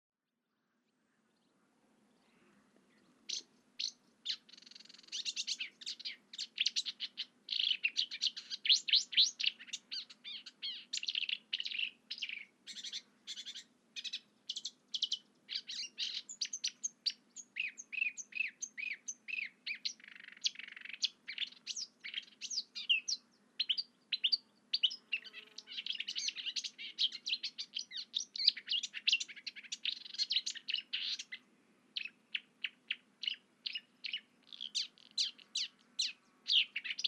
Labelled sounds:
Marsh Warbler (Acrocephalus palustris)
- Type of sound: song
- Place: Kowalowy Gród, Podlaskie Voivodeship, Poland
- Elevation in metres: 150
- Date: 2017-07-08 16:00